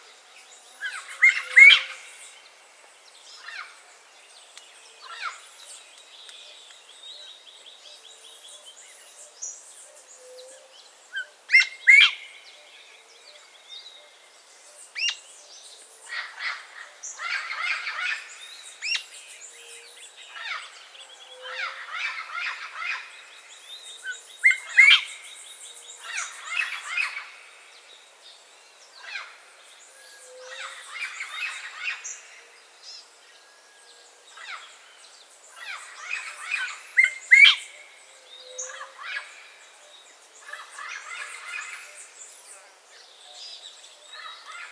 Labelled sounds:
Crested Bobwhite (Colinus cristatus)
- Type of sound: song
- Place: Mana Dulce, Cundinamarca, Colombia
- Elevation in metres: 380
- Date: 2020-05-24 06:30
- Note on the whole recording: same ind. as XC561658